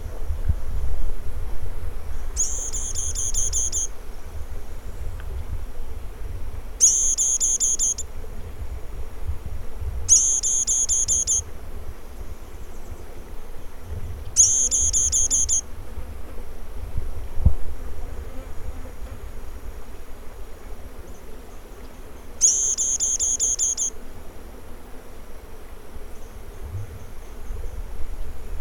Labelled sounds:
White-throated Hummingbird (Leucochloris albicollis)
- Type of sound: song